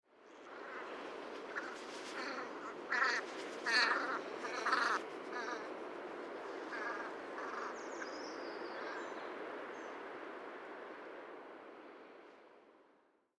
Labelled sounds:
Velvet Scoter (Melanitta fusca)
- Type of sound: call
- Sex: female
- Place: Storskäret, Röder Uppland, Sweden
- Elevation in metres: 10
- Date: 2017-05-20 04:48